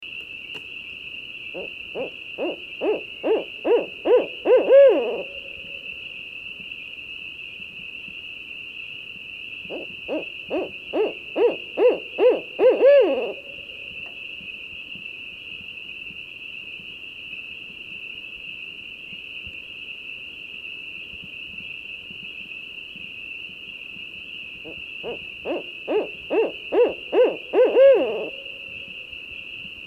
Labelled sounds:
Barred Owl (Strix varia)
- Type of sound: call
- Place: Day Creek Campground, Pocahontas Co., West Virginia, United States
- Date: 2010-05-03 22:30